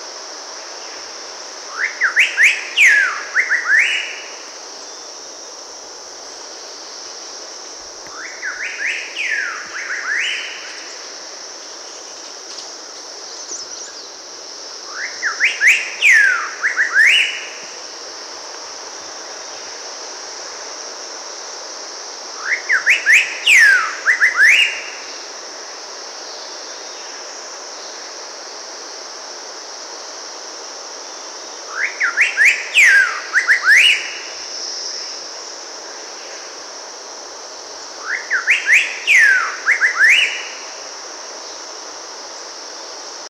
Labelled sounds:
Striated Laughingthrush (Grammatoptila striata)
- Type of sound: song